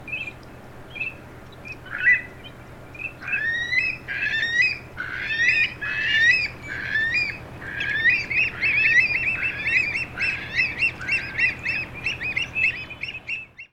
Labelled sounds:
Eurasian Curlew (Numenius arquata)
- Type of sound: call
- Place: La Faute-sur-Mer, Vendée, Pays de la Loire, France
- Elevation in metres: 0
- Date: 2022-01-01 10:30